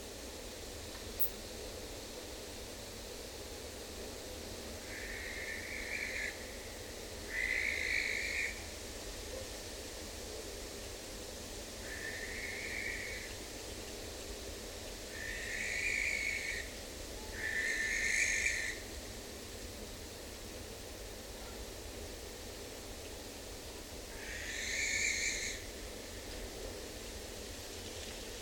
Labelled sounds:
Western Barn Owl (Tyto alba)
- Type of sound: nocturnal flight call
- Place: la Ville Allio Plourhan, Côtes-d'Armor, Bretagne, France
- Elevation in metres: 80
- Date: 2022-10-19 02:30